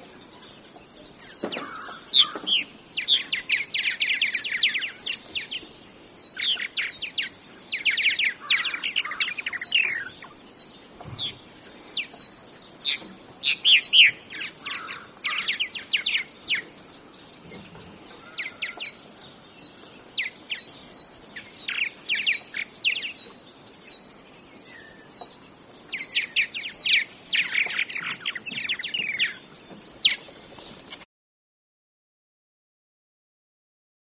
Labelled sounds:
Purple Martin (Progne subis)
- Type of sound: call